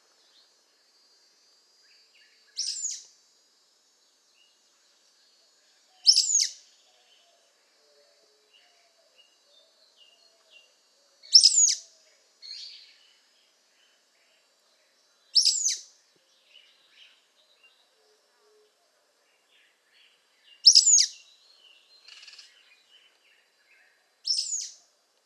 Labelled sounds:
Sulphur-bellied Flycatcher (Myiodynastes luteiventris)
- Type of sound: call